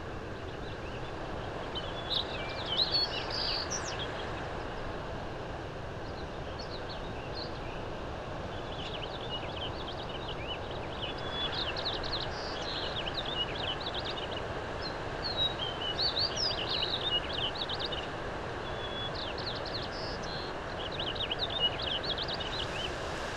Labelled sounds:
Slate-colored Fox Sparrow (Passerella schistacea)